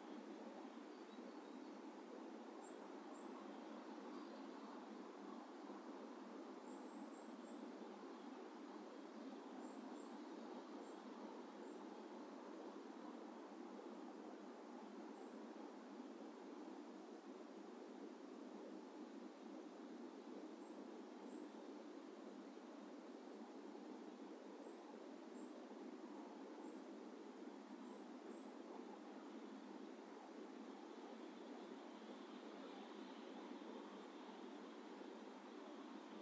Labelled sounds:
Goldcrest (Regulus regulus)
- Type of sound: call